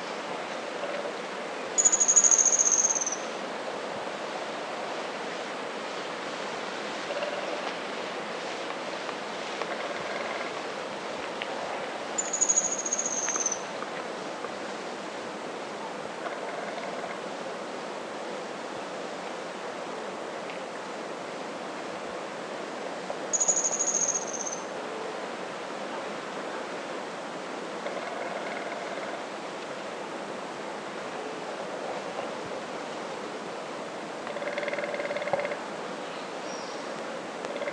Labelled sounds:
Spotted Piculet (Picumnus pygmaeus)